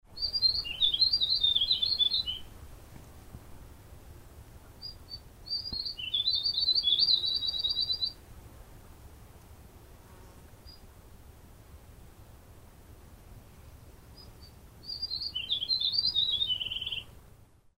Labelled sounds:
Slaty-backed Flycatcher (Ficedula erithacus)
- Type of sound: song
- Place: Nangchen, Qinghai Sheng, China
- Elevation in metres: 3600
- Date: 2010-06-26 10:00